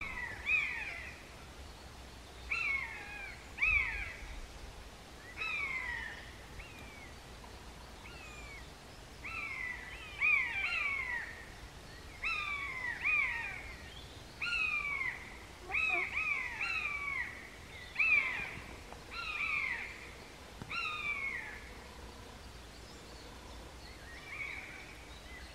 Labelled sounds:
Common Buzzard (Buteo buteo)
- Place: Wyre Forest, Worcestershire, England, United Kingdom
- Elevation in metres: 80
- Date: 2022-03-29 15:00